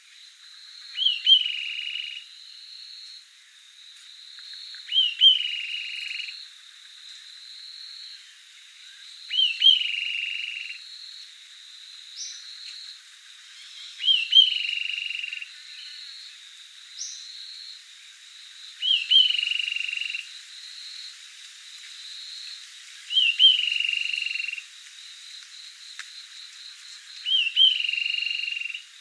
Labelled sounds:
Ashy-headed Greenlet (Hylophilus pectoralis)
- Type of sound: song
- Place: Quebrada Upaquihua, San Martin dept., Peru
- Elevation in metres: 260
- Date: 2015-07-27 08:30